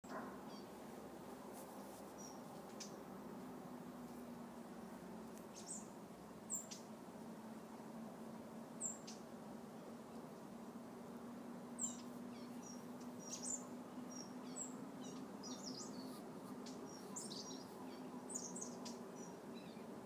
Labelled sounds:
Dunnock (Prunella modularis)
- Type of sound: call
- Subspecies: modularis
- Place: Chiavari, Città Metropolitana di Genova, Liguria, Italy
- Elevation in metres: 80
- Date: 2016-11-15 16:30
- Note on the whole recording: Bird calling from a bush